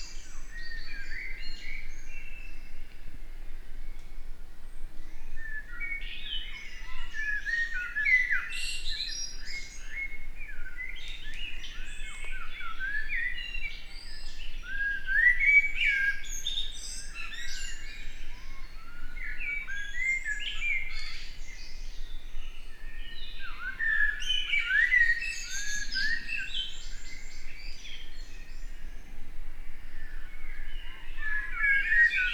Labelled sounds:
Common Blackbird (Turdus merula)
- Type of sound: song